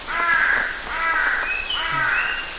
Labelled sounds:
Large-billed Crow (Corvus macrorhynchos)
- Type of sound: call
- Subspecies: macrorhynchos
- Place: Wetar Island, Indonesia
- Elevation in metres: 190
- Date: 2014-10-12 10:00